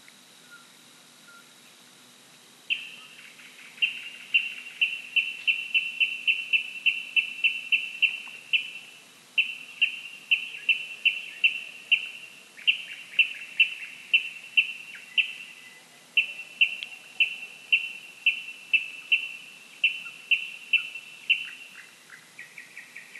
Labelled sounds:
Water Rail (Rallus aquaticus)
- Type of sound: song